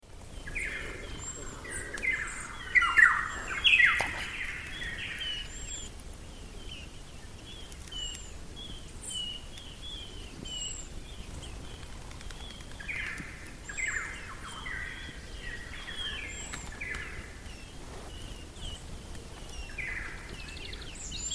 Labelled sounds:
Ethiopian Oriole (Oriolus monacha)
- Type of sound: song
- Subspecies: monacha
- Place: Menagesha National Forest, Ethiopia
- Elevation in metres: 2600
- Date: 2010-12-18 8:45